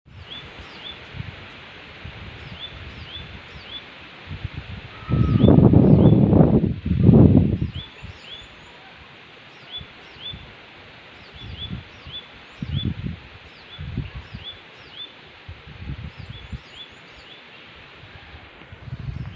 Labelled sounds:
Collared Sunbird (Hedydipna collaris)
- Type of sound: song
- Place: Mandegee farm, oloitoktok, Kenya
- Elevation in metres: 1500
- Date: 2020-09-14 17:06